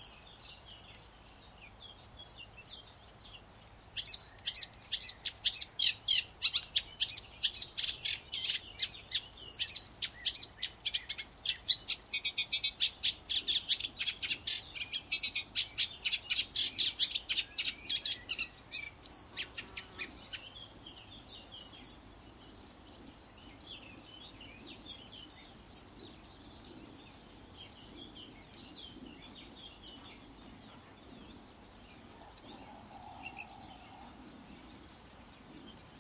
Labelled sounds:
Eurasian Reed Warbler (Acrocephalus scirpaceus)
- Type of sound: song